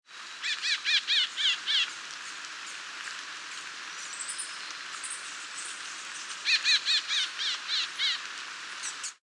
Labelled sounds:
Silvery-throated Jay (Cyanolyca argentigula)
- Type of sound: call
- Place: Providencia road, Cerro de la Muerte, San José, Costa Rica
- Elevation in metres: 2700
- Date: 2010-03-19 06:30